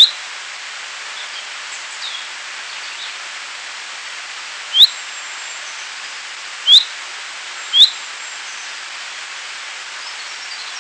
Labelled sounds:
Common Chaffinch (Fringilla coelebs)
- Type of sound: call